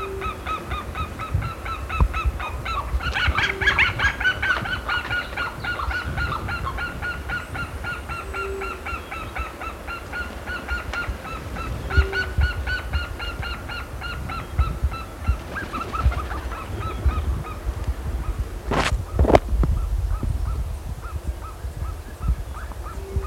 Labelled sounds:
Bearded Guan (Penelope barbata)
- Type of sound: call